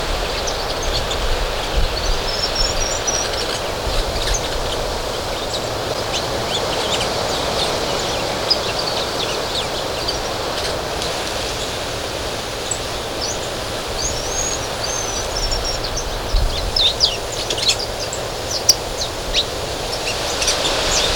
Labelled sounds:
White-naped Xenopsaris (Xenopsaris albinucha)
- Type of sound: song
- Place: Apure, Hato el Cedral, Venezuela
- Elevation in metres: 80
- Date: 1992-11-02
- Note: Part 1 of longer cut (01:40). Wind gusts edited out